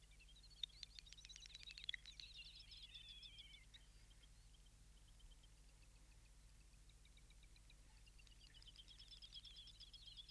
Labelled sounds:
Great Snipe (Gallinago media)